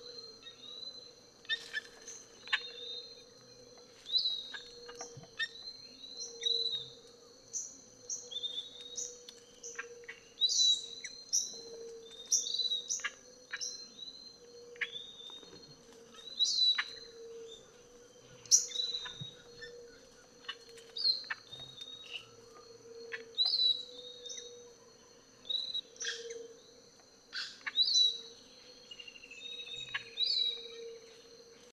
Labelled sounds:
Velvet-fronted Grackle (Lampropsar tanagrinus)